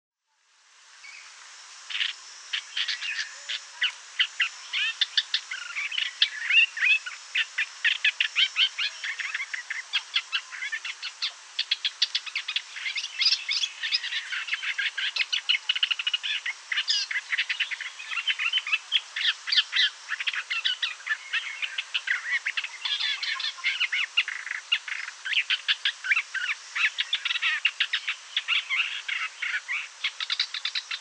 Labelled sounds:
Thick-billed Warbler (Arundinax aedon)
- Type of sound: song
- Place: Road to Chidya Tapu, South Andaman County, Andaman and Nicobar Islands, India
- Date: 2017-04-25 8:00